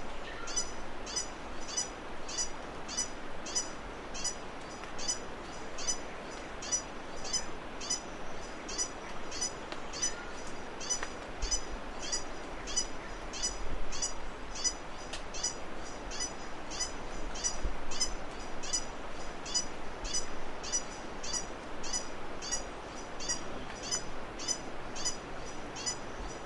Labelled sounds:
Green Hermit (Phaethornis guy)
- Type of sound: song